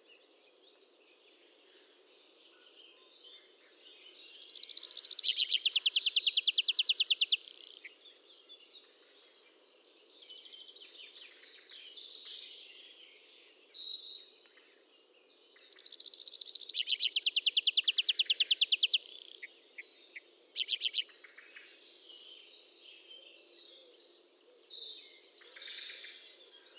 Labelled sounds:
Tree Pipit (Anthus trivialis)
- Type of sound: song